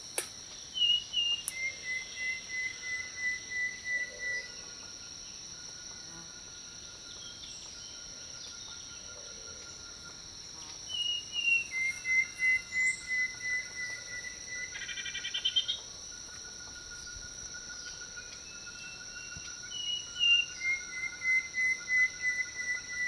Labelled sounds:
Yellow Longbill (Macrosphenus flavicans)
- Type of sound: song
- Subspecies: hypochondriacus
- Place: Semuliki Forest NP, Uganda
- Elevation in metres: 700
- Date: 2023-07-07 08:00